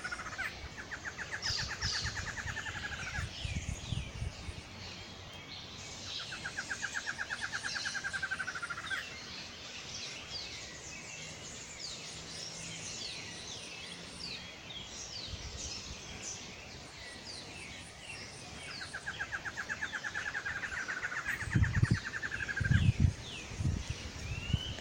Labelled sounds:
Barred Antshrike (Thamnophilus doliatus)
- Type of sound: song